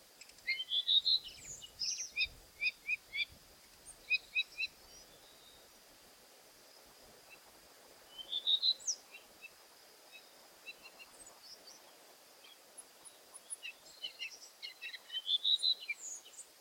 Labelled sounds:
Semicollared Flycatcher (Ficedula semitorquata)
- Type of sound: song